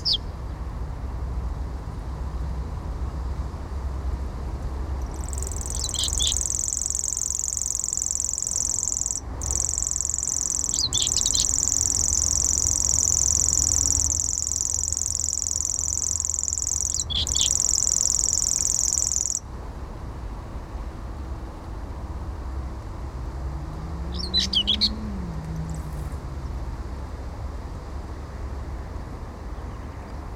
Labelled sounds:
Common Grasshopper Warbler (Locustella naevia)
- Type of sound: song